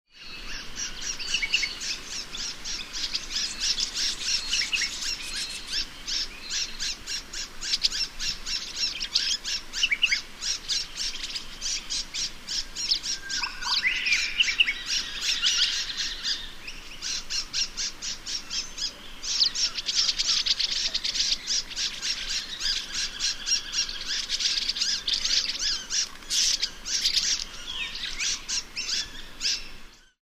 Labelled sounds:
Tree Martin (Petrochelidon nigricans)
- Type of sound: call
- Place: Hattah-Kulkyne National Park, Australia
- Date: 2023-10-20 11:00
- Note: Calls and presumably begging calls of juveniles